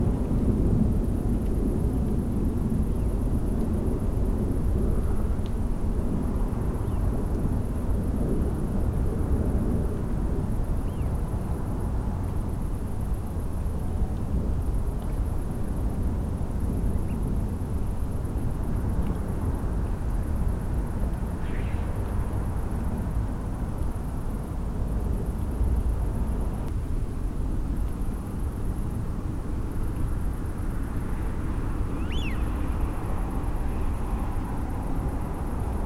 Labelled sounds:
Eurasian Wigeon (Mareca penelope)
- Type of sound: nocturnal flight call
- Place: Fléron, Liège, Wallonie, Belgium
- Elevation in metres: 200
- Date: 2023-09-12 23:20